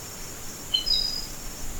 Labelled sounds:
Chestnut-eared Aracari (Pteroglossus castanotis)
- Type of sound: song
- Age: adult
- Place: Santa Rita do Novo Destino, Goiás, Chácara Jayrson, Brazil
- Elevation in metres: 500
- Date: 2021-02-01 9:00